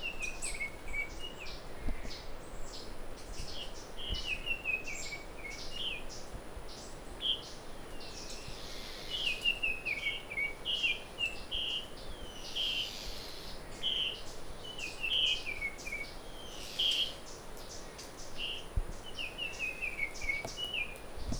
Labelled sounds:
Red-crowned Ant Tanager (Habia rubica)
- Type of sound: song
- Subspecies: alfaroana
- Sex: female, male
- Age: adult
- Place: Santa Maria Ranger Station, Rincon de la Vieja National Park, Liberia, Provincia de Guanacaste, Costa Rica
- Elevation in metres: 850
- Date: 2023-10-15 09:30
- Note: Durante una caminata al sector Hacienda Santa Maria nos topamos con un grupo grande de hormigas guerreras, mientras observábamos un Ruddy Woodcreeper nos percatamos de la presencia de un grupo de Habia rubica alfaroana. A simple vista notamos una gran diferencia entre dos machos adultos, un presentaba un tono rojizo en su cabeza y garganta, del pecho a su vientre su color era un tono mas rosado, mientras que el segundo macho presentaba un tono rojo apagado y con su vientre bastante rosa. Afortunadamente contaba con un dispositivo TASCAM DR-44WL y pude hacer grabaciones de dos tipos de llamados, el canto melódico muy diferente del resto de Habia rubica